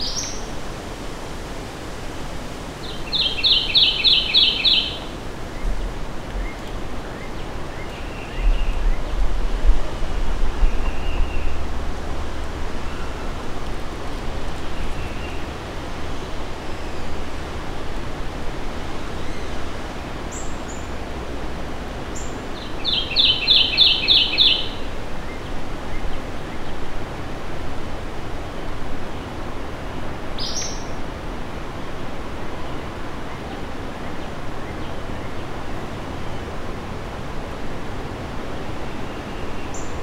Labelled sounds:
Kentucky Warbler (Geothlypis formosa)
- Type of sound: song